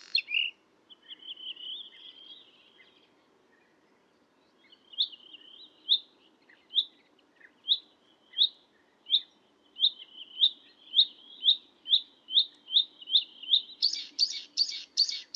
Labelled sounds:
Bluethroat (Luscinia svecica)
- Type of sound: song